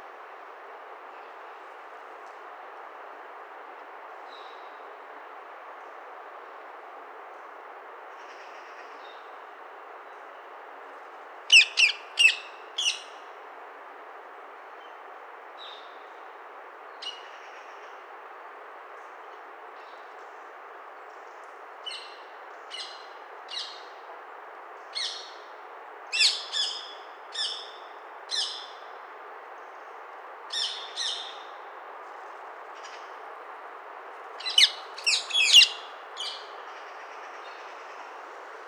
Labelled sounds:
Rose-ringed Parakeet (Psittacula krameri)